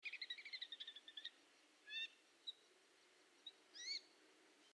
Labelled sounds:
Little Grebe (Tachybaptus ruficollis)
- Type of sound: call
- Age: adult
- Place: Luojing Water Conservation Forest, Shanghai, China
- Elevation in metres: 0
- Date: 2018-06-14 09:00